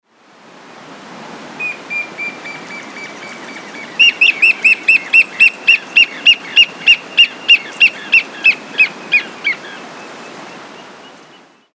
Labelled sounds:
Pacific Hornero (Furnarius cinnamomeus)
- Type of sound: song
- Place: Hoya de Loja, Quebrada El Salado, Ecuador
- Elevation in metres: 2000
- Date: 2016-07-12 06:30